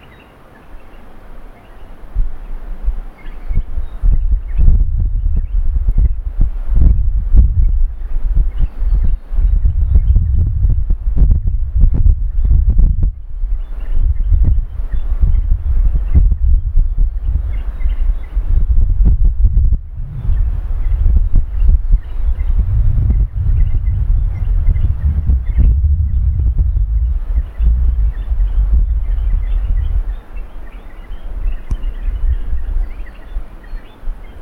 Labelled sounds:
Slender-billed Starling (Onychognathus tenuirostris)